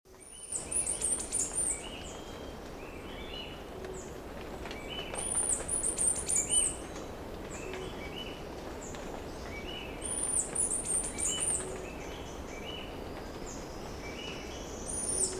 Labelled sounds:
Chestnut-capped Brushfinch (Arremon brunneinucha)
- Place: PNN Cueva de los Guácharos, Colombia
- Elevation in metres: 1810
- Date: 2001-01-11